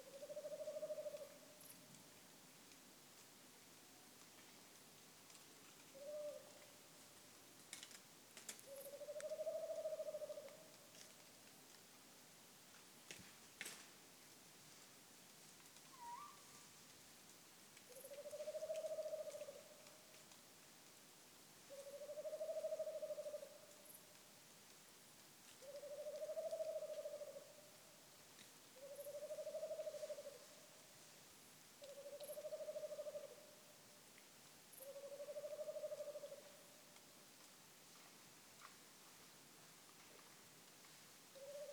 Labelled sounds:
Tawny Owl (Strix aluco)
- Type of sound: song